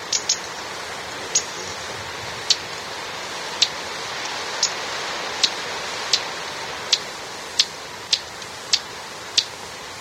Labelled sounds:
Patagonian Sierra Finch (Phrygilus patagonicus)